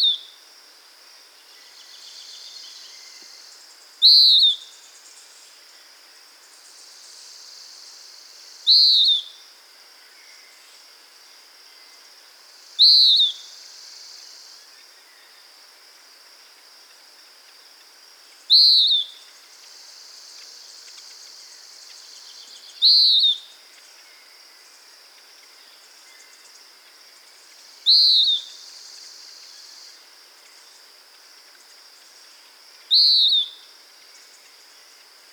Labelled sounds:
Western Wood Pewee (Contopus sordidulus)
- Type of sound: song